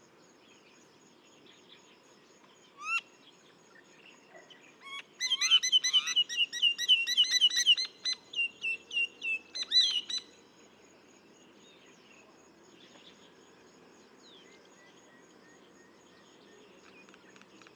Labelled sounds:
Common Myna (Acridotheres tristis)
- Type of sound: call